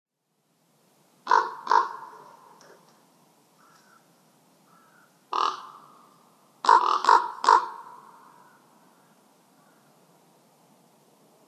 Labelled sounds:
Northern Raven (Corvus corax)
- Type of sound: call
- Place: Saunja, Noarootsi Parish, Lääne maakond, Estonia
- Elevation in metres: 0
- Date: 2017-03-12 11:03
- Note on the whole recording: Pair in nesting area Recorded from webcam White-tailed eagle (Merikotkas) Saunja bay, Lääne County, Estonia